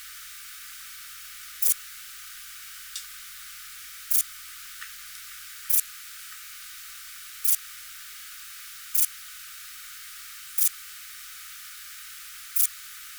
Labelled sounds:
Maquis Bush-cricket (Rhacocleis silvestrii)
- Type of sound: calling song